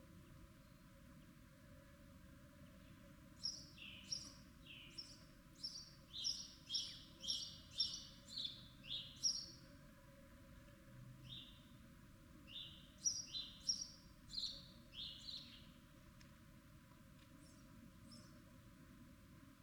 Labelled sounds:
House Sparrow (Passer domesticus)